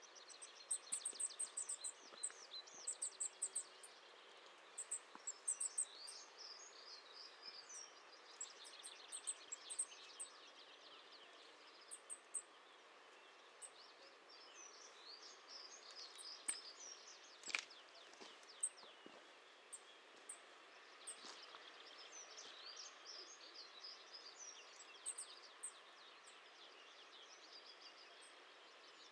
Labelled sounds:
Goldcrest (Regulus regulus)